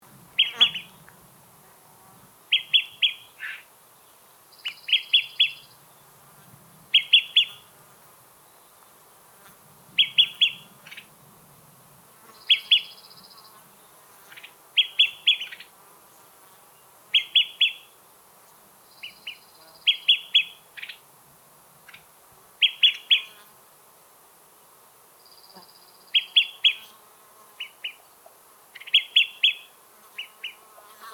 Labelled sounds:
Olive-sided Flycatcher (Contopus cooperi)
- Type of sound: call
- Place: Carson City, Douglas County, Nevada, United States
- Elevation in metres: 2400
- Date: 2021-07-07 09:00